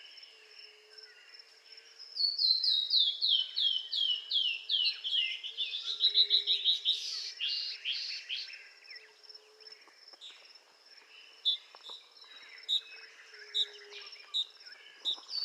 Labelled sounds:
Canyon Wren (Catherpes mexicanus)